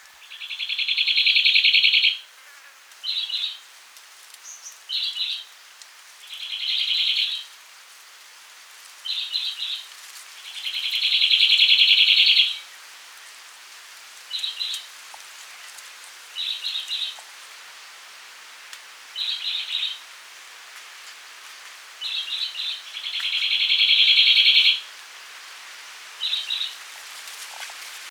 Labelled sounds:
Evergreen Forest Warbler (Bradypterus lopezi)
- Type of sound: song